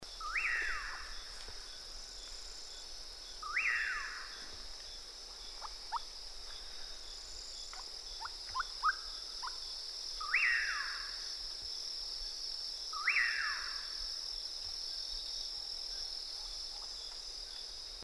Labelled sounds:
Pauraque (Nyctidromus albicollis)
- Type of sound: call, song
- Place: Chan Chich lodge, Belize
- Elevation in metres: 140
- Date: 2019-03-06 05:42